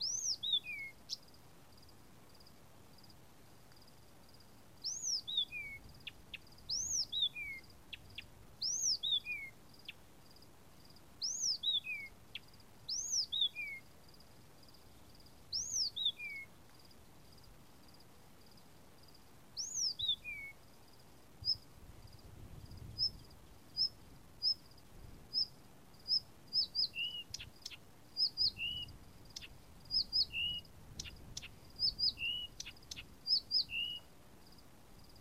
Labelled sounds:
Blyth's Reed Warbler (Acrocephalus dumetorum)
- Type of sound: song